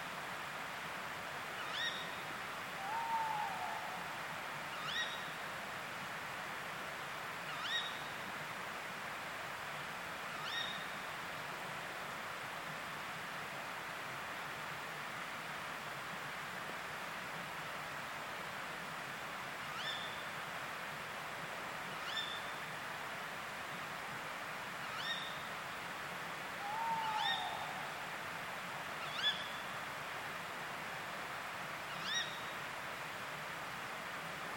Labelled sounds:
Tawny Owl (Strix aluco)